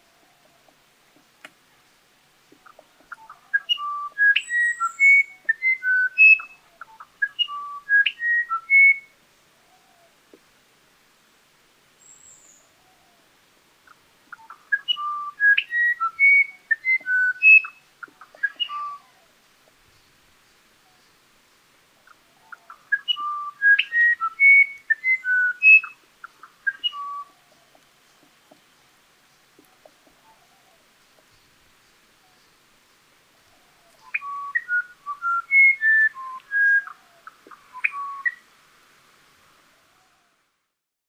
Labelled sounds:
Musician Wren (Cyphorhinus arada)
- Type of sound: song